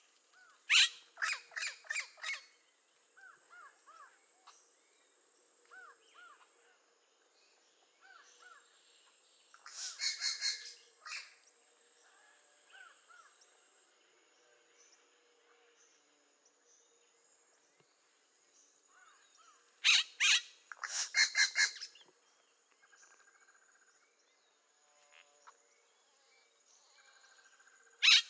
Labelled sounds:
Yellow-rumped Cacique (Cacicus cela)